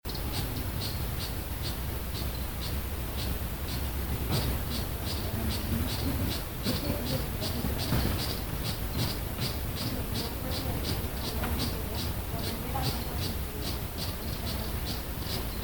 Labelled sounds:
Green-throated Mountaingem (Lampornis viridipallens)
- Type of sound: song
- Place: Parque Nacional Los Volcanes-Sector Cerro Verde, Santa Ana., El Salvador
- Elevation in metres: 2000
- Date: 2014-10-31 16:20